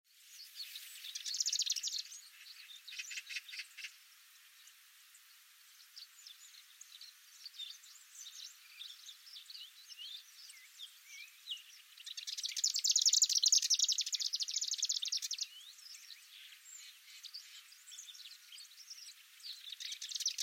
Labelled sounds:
Marsh Grassbird (Helopsaltes pryeri)
- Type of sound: song
- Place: Shahe Reservoir, Beijing, China
- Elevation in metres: 40
- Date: 2018-10-08 06:30